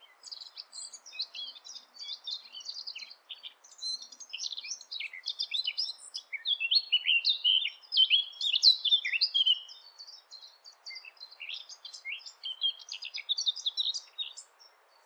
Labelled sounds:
Eurasian Blackcap (Sylvia atricapilla)
- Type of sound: song, subsong
- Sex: male
- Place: Westbroek, De Bilt, Utrecht, Netherlands
- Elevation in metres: 0
- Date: 2023-04-11 14:57